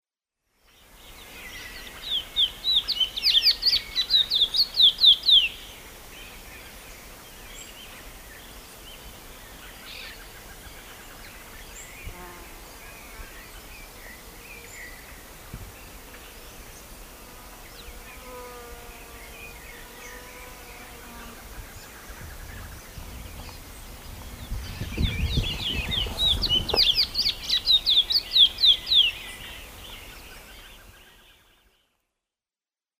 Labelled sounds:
Chestnut-bellied Seed Finch (Sporophila angolensis)
- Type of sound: song
- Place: Cachoeira, Bahia., Brazil
- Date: 2006-02-01 7:00